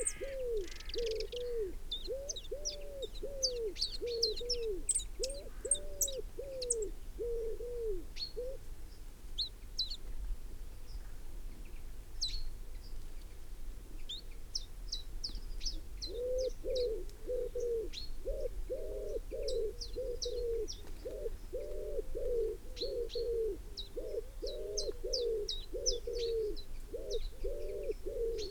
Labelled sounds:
Common Chiffchaff (Phylloscopus collybita)